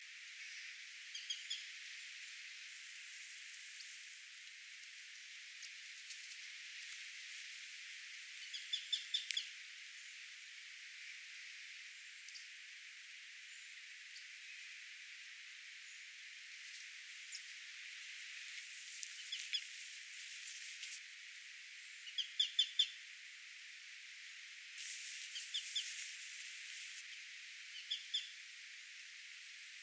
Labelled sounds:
Eurasian Sparrowhawk (Accipiter nisus)
- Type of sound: call
- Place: Lange Paal, Vlieland, Netherlands
- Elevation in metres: 10
- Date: 2013-10-23 12:00